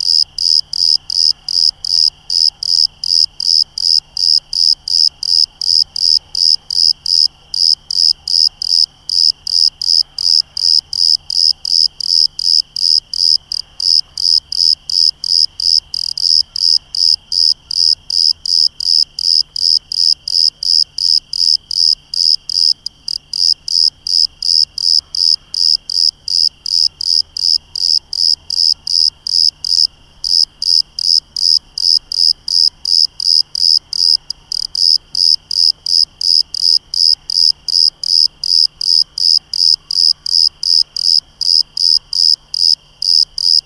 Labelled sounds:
Eumodicogryllus bordigalensis
- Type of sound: calling song